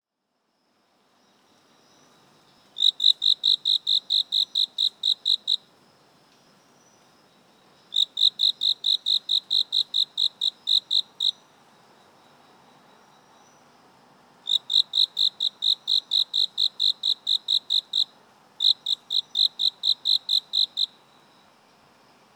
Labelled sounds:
Japanese burrowing cricket (Velarifictorus micado)
- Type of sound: calling song
- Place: Tianlin Community, Shanghai, China
- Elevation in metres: 10
- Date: 2023-08-13 00:40